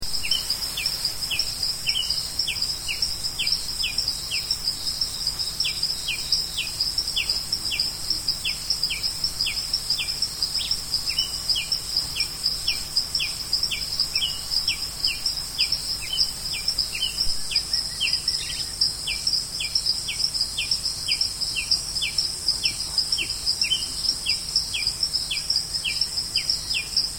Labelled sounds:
Ruby-crowned Tanager (Tachyphonus coronatus)
- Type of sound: song
- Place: Parque do Zizo, Sao Paulo State, Brazil
- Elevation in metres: 630
- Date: 2005-11-19 18:50